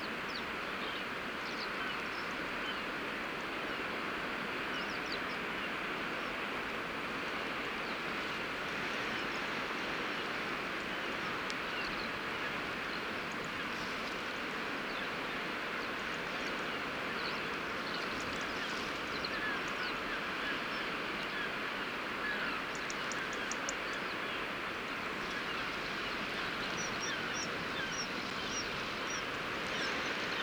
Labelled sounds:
Eurasian Skylark (Alauda arvensis)